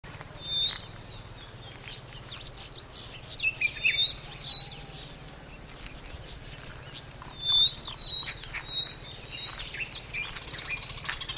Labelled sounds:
Eastern Black-headed Batis (Batis minor)
- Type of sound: song
- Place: Msambweni, Kenya
- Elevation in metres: 10
- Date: 2012-02-12 08:00
- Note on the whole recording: A group of four birds, three of which were females. Male singing the pure descending piping notes with female(s) sometimes overlaying piercing and short "peeu" notes